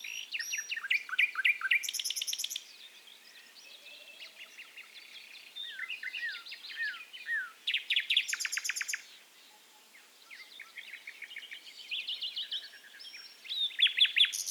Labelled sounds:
Common Nightingale (Luscinia megarhynchos)
- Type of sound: song